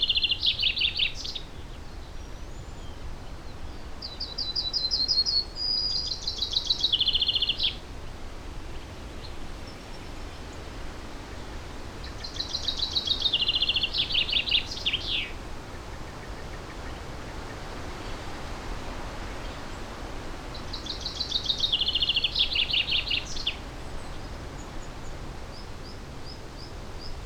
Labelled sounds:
Common Chaffinch (Fringilla coelebs)
- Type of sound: song